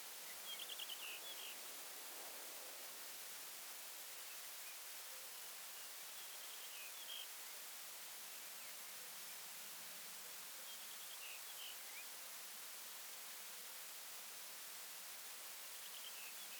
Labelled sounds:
Common Rock Thrush (Monticola saxatilis)
- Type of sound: song